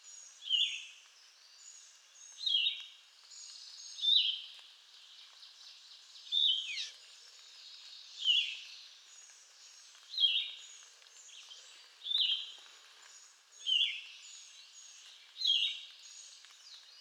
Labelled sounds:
Yellow-throated Vireo (Vireo flavifrons)
- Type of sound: song